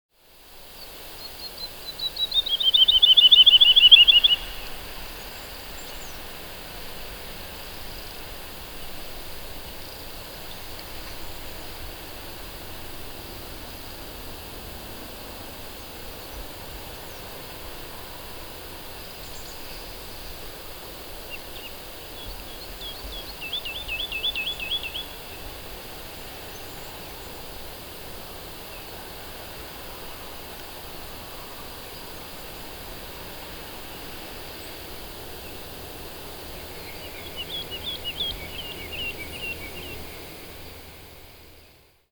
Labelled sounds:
Woodlark (Lullula arborea)
- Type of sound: song
- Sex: male
- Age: adult
- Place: Ejstrupholm, Ikast-Brande Municipality, Central Denmark Region, Denmark
- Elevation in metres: 80
- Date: 2024-03-08 17:41
- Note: Bird passing over my location in a straight line. Traffic and wind noise reduced through EQ